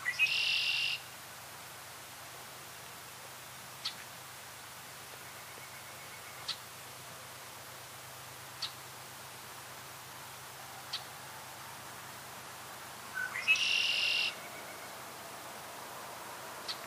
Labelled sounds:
Red-winged Blackbird (Agelaius phoeniceus)